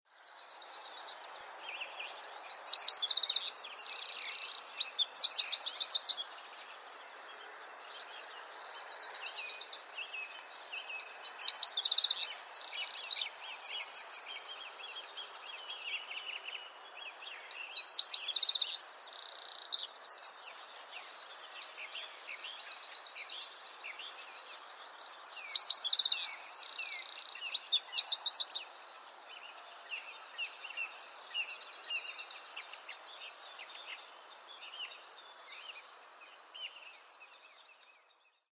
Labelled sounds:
Eurasian Wren (Troglodytes troglodytes)
- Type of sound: song
- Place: Margem do Rio Minho, Vila Nova de Cerveira, Viana do Castelo, Portugal
- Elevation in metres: 0
- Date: 2020-02-15 06:54